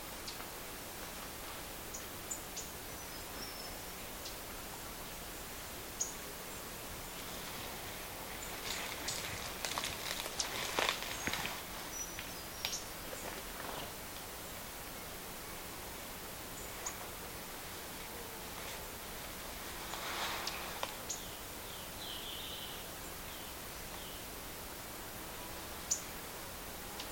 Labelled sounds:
Bluish Flowerpiercer (Diglossa caerulescens)
- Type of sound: song
- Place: Sonsón, Antioquia, Vereda San Francisco, Cerro de las Palomas, Páramo de Sonsón, Colombia
- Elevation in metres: 2800
- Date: 2010-01-06 07:10
- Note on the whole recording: OHM067A 2254. Un individuo en bandada mixta en robledal. 20m del micrófono